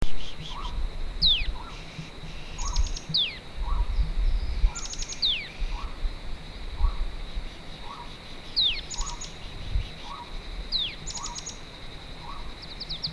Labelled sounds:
Green-backed Tit (Parus monticolus)
- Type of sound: call
- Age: adult
- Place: Kanpetlet (near Nghka), Mindat, Chin State, Myanmar
- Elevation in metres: 2900
- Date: 2017-01-30 15:00